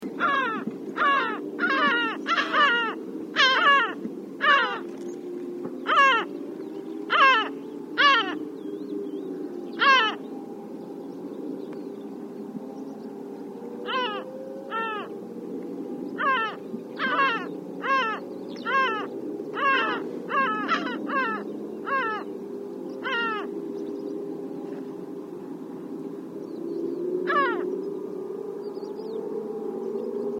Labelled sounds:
Yellow-legged Gull (Larus michahellis)
- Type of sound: flight call
- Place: Llacunes de Montral, Spain
- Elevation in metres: 240
- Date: 2014-11-02 09:31
- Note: Three birds in flight